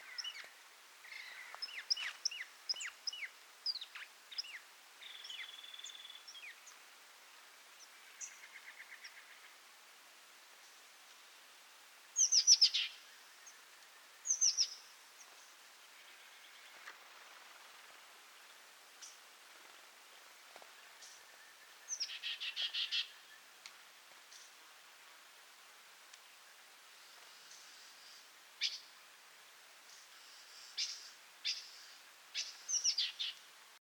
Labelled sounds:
Oak Titmouse (Baeolophus inornatus)
- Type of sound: call